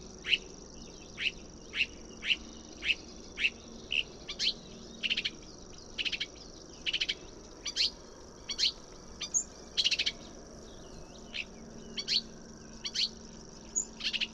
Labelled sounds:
Marsh Warbler (Acrocephalus palustris)